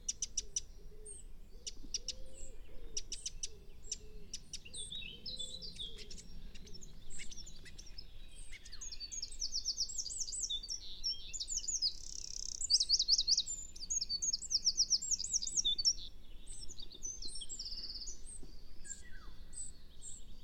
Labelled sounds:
Eurasian Wren (Troglodytes troglodytes)
- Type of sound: begging call, call, song
- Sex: male
- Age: adult, juvenile
- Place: Hensies, Hainaut, Wallonie, Belgium
- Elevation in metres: 40
- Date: 2020-06-03 10:00
- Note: Juvenile well seen, still fed by parents. Alarm from adult + male singing. Unedited recording. Telinga Pro 5 + Mixpre 3